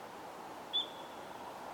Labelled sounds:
Little Ringed Plover (Charadrius dubius)
- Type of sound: nocturnal flight call
- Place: Great Britain (near Allesley), West Midlands, England, United Kingdom
- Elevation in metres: 100
- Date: 2021-09-04 00:28
- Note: Recording was made from my garden in a semi-rural/suburban area on the outskirts of Coventry UK. The area borders farmland and is well wooded. Date 04/09/21, time 00:28. Weather conditions, clear, 13ºC, wind direction:ENE wind speed:9 km/h, visibility: good (16km). No modification to recording